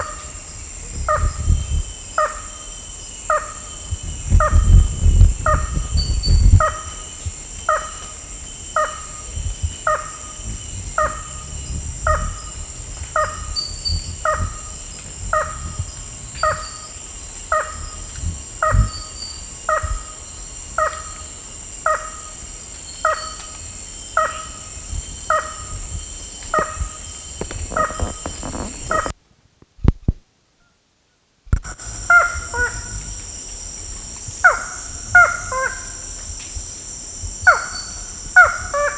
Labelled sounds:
Cryptic Forest Falcon (Micrastur mintoni)
- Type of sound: song